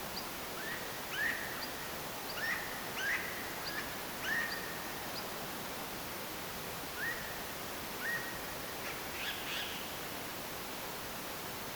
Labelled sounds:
Siberian Jay (Perisoreus infaustus)
- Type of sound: call